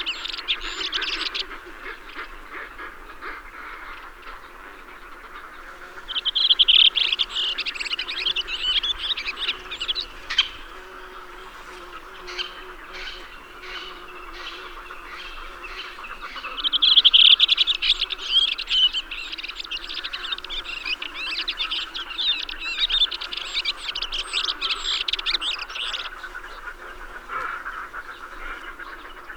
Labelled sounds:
Redwing (Turdus iliacus)